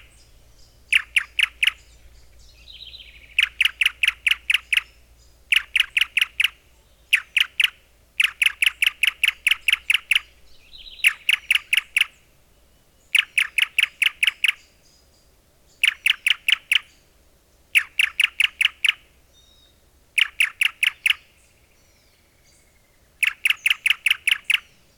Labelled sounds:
Blue-backed Manakin (Chiroxiphia pareola)